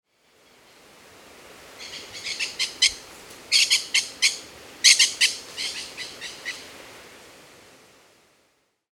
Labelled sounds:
Maroon-bellied Parakeet (Pyrrhura frontalis)
- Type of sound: flight call
- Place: Tinguá, Nova Iguaçu, Rio de Janeiro, Brazil
- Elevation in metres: 350
- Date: 2020-08-11 09:50
- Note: Pequeno bando sobrevoando a floresta